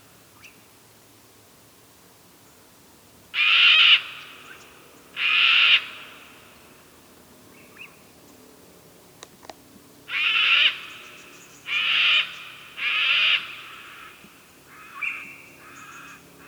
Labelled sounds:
Sulphur-crested Cockatoo (Cacatua galerita)
- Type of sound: call